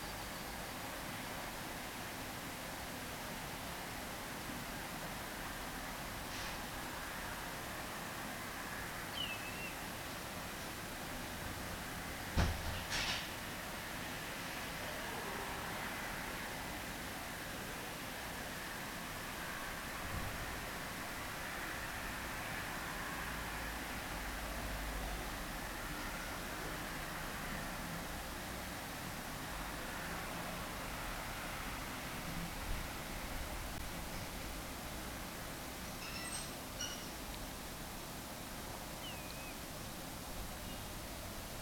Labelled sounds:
Grey Plover (Pluvialis squatarola)